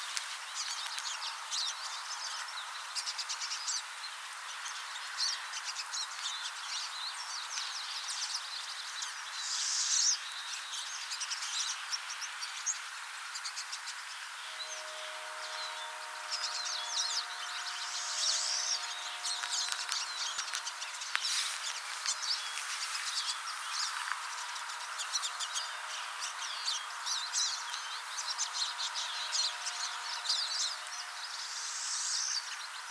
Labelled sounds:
Pine Siskin (Spinus pinus)
- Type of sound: call, song
- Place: Rancho San Rafael Regional Park (near Reno), Washoe County, Nevada, United States
- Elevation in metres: 1400
- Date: 2024-03-09 08:30